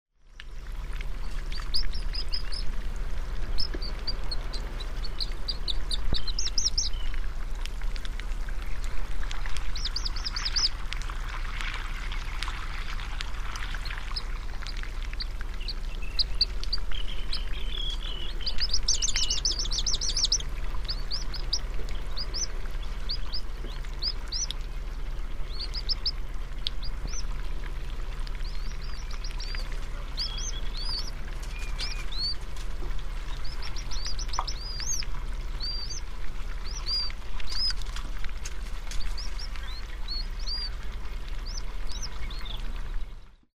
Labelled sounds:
Little Stint (Calidris minuta)
- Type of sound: call
- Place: Filim, Al Wusta Governorate, Oman
- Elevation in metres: 0
- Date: 2023-01-19 17:00